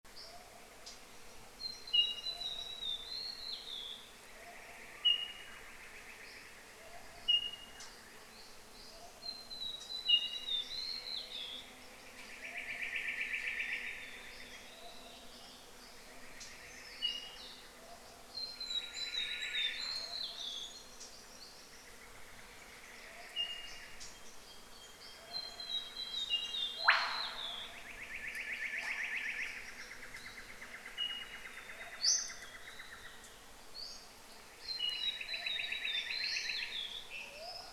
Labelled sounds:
Rose Robin (Petroica rosea)
- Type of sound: song
- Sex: male
- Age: adult
- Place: Upper Horseshoe Creek, Kyogle Council, New South Wales, Australia
- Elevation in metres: 1000
- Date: 2023-09-17 06:30